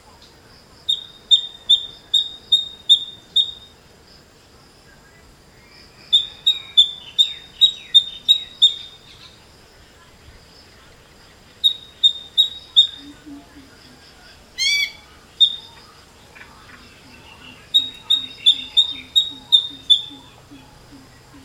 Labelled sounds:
Greater Racket-tailed Drongo (Dicrurus paradiseus)
- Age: adult
- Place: Tambon Suan Luang, Amphoe Amphawa, Chang Wat Samut Songkhram, Thailand
- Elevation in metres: 0
- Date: 2022-04-29 18:00